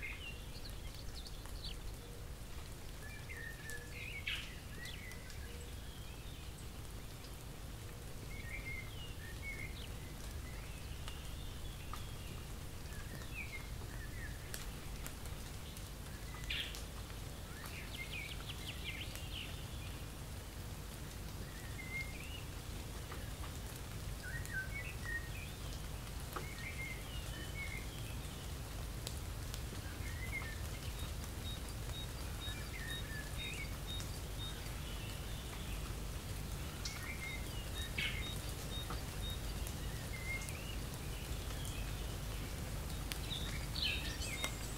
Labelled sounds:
Common Blackbird (Turdus merula)
- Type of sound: nest call